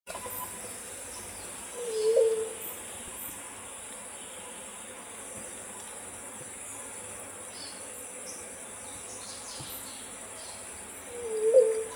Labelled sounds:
White-tipped Dove (Leptotila verreauxi)
- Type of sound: song
- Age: adult
- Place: Anapoima, Cundinamarca, Colombia
- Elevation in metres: 800
- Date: 2019-11-24 06:00